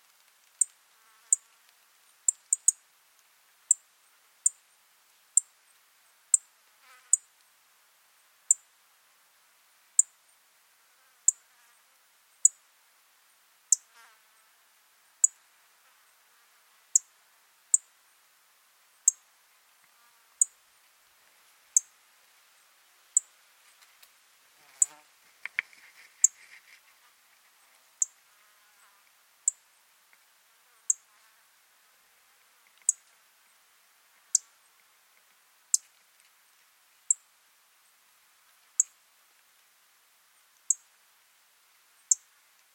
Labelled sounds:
LeConte's Sparrow (Ammospiza leconteii)
- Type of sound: call